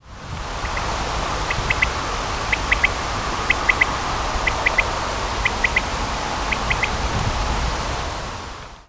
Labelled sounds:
Common Quail (Coturnix coturnix)
- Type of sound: song
- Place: Björke Gävle Municipality, Gävleborgs län, Sweden
- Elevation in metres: 10
- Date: 2023-05-30 22:30